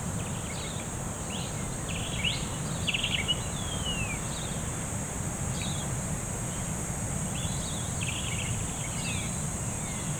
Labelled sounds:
Sombre Greenbul (Andropadus importunus)
- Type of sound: call